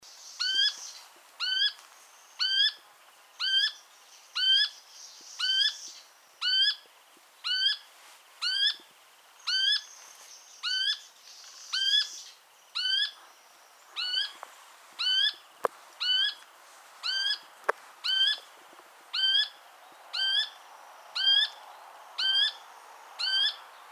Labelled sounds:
Rufous Spinetail (Synallaxis unirufa)
- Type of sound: song
- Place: ECOAN Lodge, Abra Patricia, San Martin, Peru
- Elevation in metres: 2200
- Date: 2014-08-03 10:30
- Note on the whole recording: Response to playback from a bird perched about 2m up in stunted cloudforest near lodge